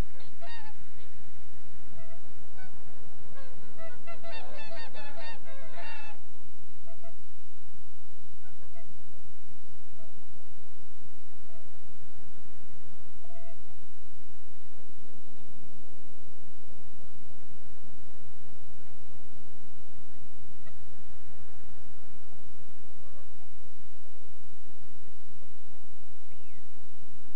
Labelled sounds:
Whooper Swan (Cygnus cygnus)
- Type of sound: nocturnal flight call